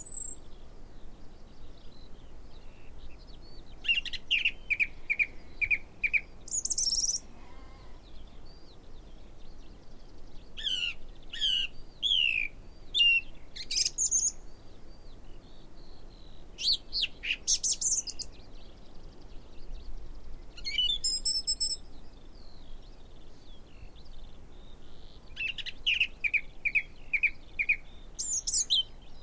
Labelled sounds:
Song Thrush (Turdus philomelos)
- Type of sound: song